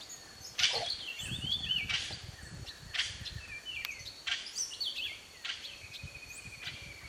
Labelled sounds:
Ringed Kingfisher (Megaceryle torquata)
- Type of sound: flight call
- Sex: male
- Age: adult
- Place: Foz do rio Sucupira, Porto Franco, Maranhão, Brazil
- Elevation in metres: 140
- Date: 2022-12-06 7:02
- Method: in the hand